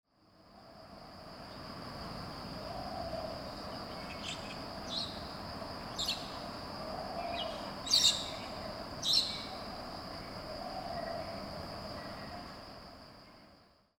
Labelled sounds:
Red-billed Starling (Spodiopsar sericeus)
- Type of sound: call, flight call
- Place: Tianlin Community, Shanghai, China
- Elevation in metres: 0
- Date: 2022-09-12 07:28